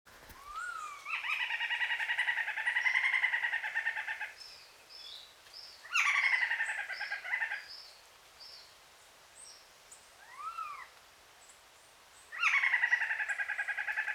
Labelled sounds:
Golden-headed Quetzal (Pharomachrus auriceps)
- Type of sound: call
- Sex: male
- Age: adult
- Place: Mindo (near San Carlos), San Miguel de los Bancos, Pichincha, Ecuador
- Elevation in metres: 1400
- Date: 2021-07-08 09:30